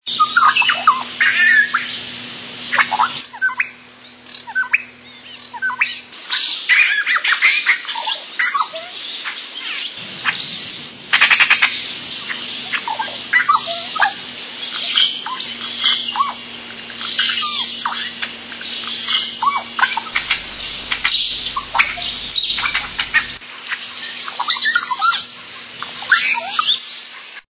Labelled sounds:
Yellow-rumped Cacique (Cacicus cela)
- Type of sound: call, song
- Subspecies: vitellinus
- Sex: male
- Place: Summit Gardens, Ancón, Panamá, Panama
- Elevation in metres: 90
- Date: 1987-01-28 06:30
- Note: Songs and calls of 1-2 males in a nesting colony